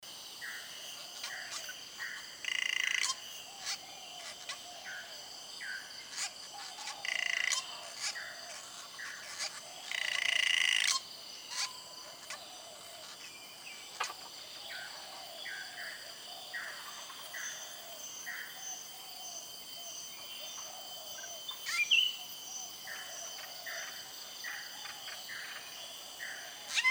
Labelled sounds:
Racket-tailed Treepie (Crypsirina temia)
- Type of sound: call
- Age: adult
- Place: Tambon Ploi Waen, Amphoe Tha Mai, Chang Wat Chanthaburi, Thailand
- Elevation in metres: 80
- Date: 2019-08-21 09:00